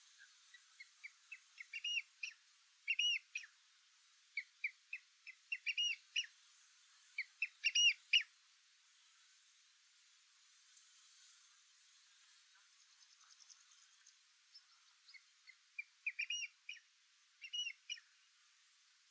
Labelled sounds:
Red-winged Francolin (Scleroptila levaillantii)
- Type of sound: call
- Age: adult
- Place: Midvaal (near Heidelberg - GP), Sedibeng District Municipality, Gauteng, South Africa
- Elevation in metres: 1900
- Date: 2023-04-22 08:00